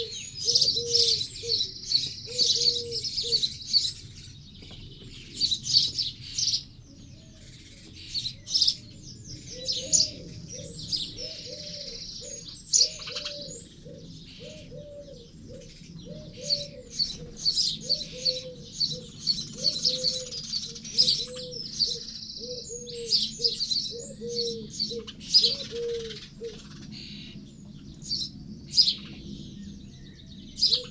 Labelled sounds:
House Sparrow (Passer domesticus)
- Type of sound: call
- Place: Ryedale District (near Helperthorpe), North Yorkshire, England, United Kingdom
- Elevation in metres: 80
- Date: 2018-05-31 07:38
- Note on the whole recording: House sparrow calls ... not filtered ... lavalier mic clipped to gutter ... recorded in mono ... background noise ... small house sparrow colony ... nesting under roof tiles ... also a nesting starling